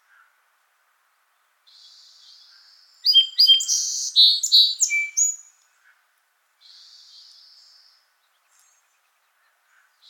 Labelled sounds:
Song Sparrow (Melospiza melodia)
- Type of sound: song